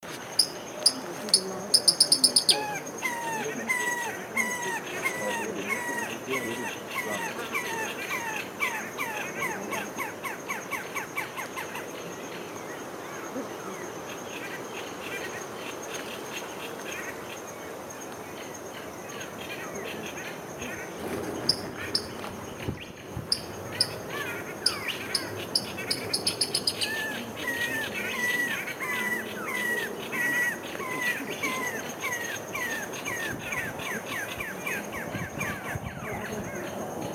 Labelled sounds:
Green Malkoha (Ceuthmochares australis)
- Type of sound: song
- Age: adult
- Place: Cheringoma, Sofala, Mozambique
- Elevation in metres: 90
- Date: 2019-12-16 17:30
- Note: Bird calling from low trees on the edge of a large pan in the afternoon in mid summer